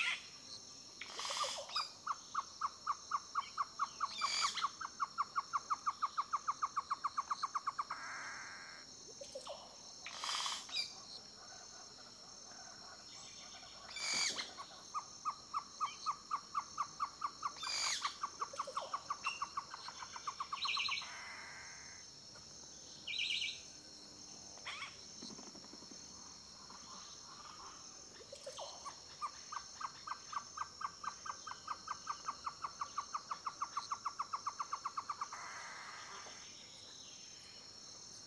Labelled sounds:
Great Antshrike (Taraba major)
- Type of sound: song